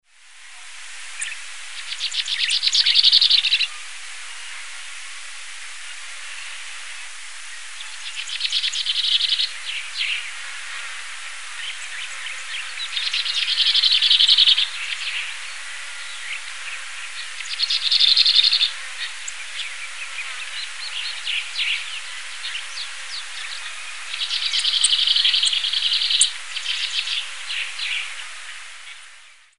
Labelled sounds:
Greenish Yellow Finch (Sicalis olivascens)
- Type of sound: song
- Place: Ruinas de Quilmes, Salta, Argentina
- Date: 1995-01-06